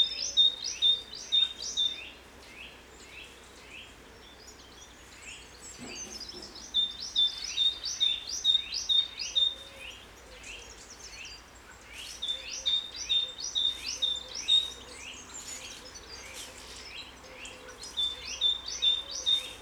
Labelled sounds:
Great Tit (Parus major)